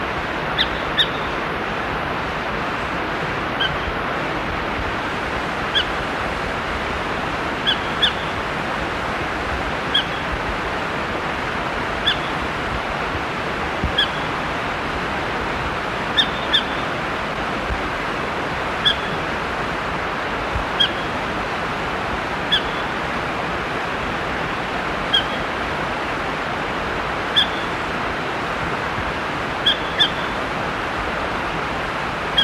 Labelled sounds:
Zimmer's Tapaculo (Scytalopus zimmeri)
- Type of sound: call
- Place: Chuquisaca: Portillo, Bolivia
- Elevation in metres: 3000
- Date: 1995-04-09
- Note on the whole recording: Collected (ZMUC 91755). Ref.: CXIB 544-569. In an alder thicket